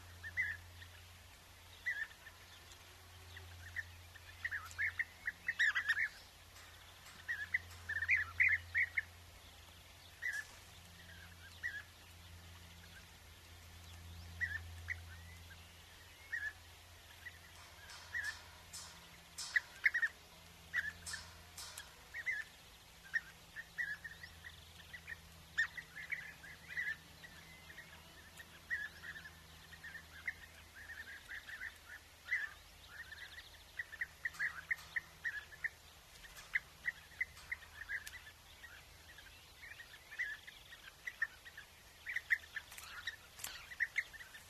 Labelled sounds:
European Bee-eater (Merops apiaster)